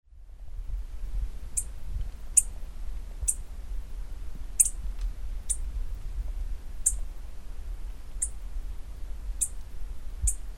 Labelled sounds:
Rufous-browed Hemispingus (Poospiza rufosuperciliaris)
- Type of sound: call
- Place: Pacoyan Property, Carpish Mountains, Peru
- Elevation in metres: 3050
- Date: 2009-10-25 16:15
- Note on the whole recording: Pair mobbing recordist